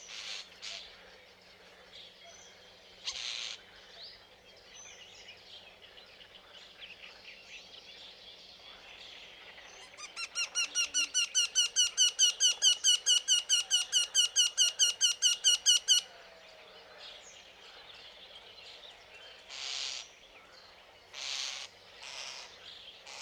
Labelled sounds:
Eurasian Wryneck (Jynx torquilla)
- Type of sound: song